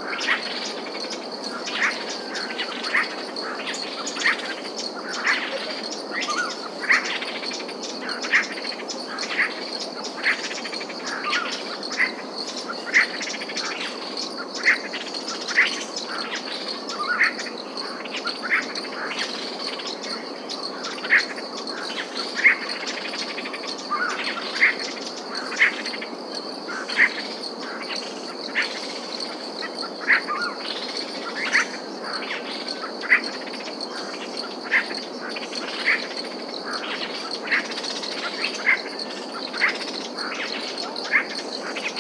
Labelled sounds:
White-hooded Babbler (Gampsorhynchus rufulus)
- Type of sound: call